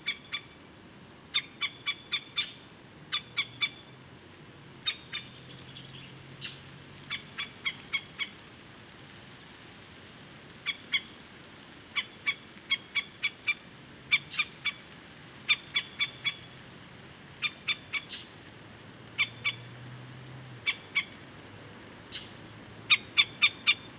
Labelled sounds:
Golden-fronted Woodpecker (Melanerpes aurifrons)
- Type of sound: call